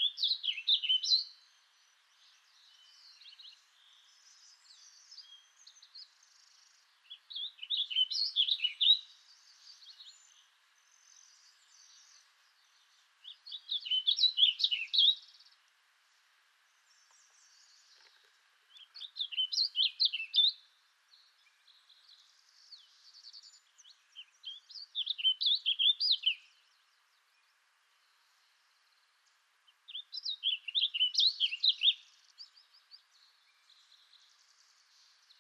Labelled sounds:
Warbling Vireo (Vireo gilvus)